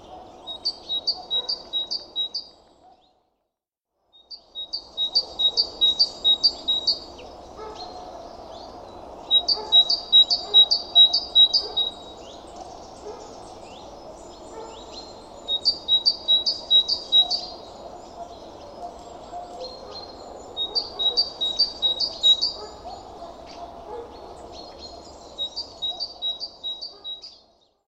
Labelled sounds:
Great Tit (Parus major)
- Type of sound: song